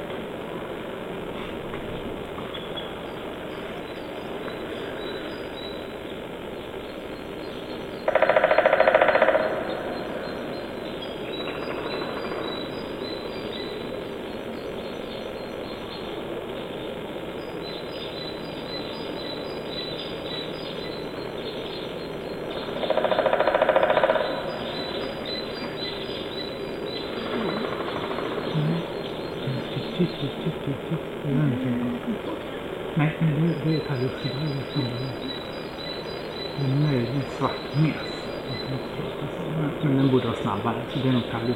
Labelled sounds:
Eurasian Three-toed Woodpecker (Picoides tridactylus)
- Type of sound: drumming